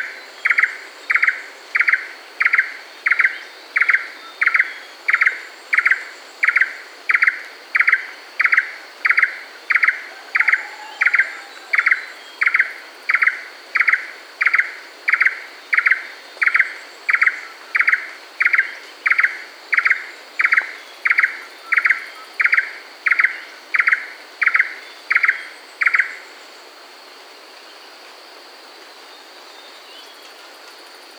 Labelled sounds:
Blue-eared Barbet (Psilopogon duvaucelii)
- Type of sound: song